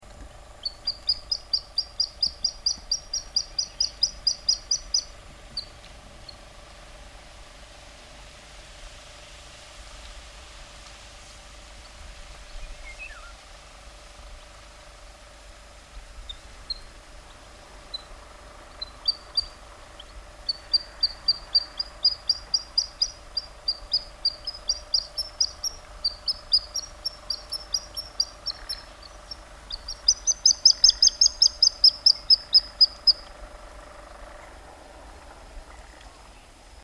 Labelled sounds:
Little Grebe (Tachybaptus ruficollis)
- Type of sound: call
- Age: juvenile
- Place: Reserva Natural de Sebes, Flix, Ribera d'Ebre, Catalunya, Spain
- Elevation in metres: 60
- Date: 2021-08-19 10:30